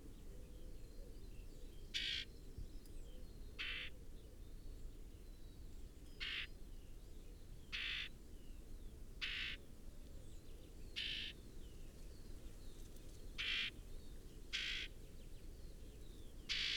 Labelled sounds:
Common Whitethroat (Curruca communis)
- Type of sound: call